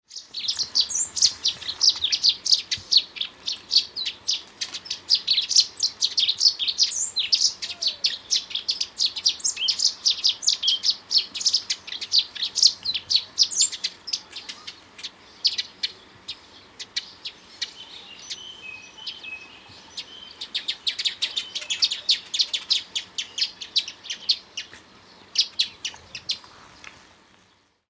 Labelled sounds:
Russet Sparrow (Passer cinnamomeus)
- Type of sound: call, song
- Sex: female, male
- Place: Bonday, Paro, Bhutan
- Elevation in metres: 2200
- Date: 2018-05-19 07:30
- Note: Group courtship in a bush - very much like House Sparrow when female is picking the 'flat' dancing male's head. Mono rec. Røde NTK-3/MixPre3